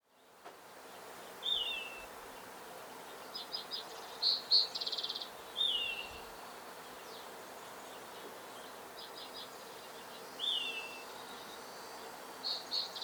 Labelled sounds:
Say's Phoebe (Sayornis saya)
- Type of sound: song
- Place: Mesa Trailhead, Boulder County, Colorado, United States
- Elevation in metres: 1700
- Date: 2018-07-06 8:00